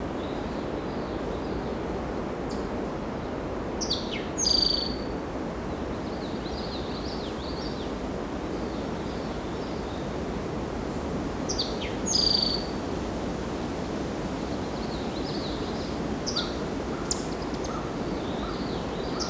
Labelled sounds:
Eastern Towhee (Pipilo erythrophthalmus)
- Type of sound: song
- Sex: male
- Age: adult
- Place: Wells Reserve at Laudholm (near Wells), York County, Maine, United States
- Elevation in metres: 10
- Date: 2022-06-27 08:48
- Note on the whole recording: Recording normalized to -3dB. Beginning and end trimmed to remove noises by the recordist but otherwise no modifications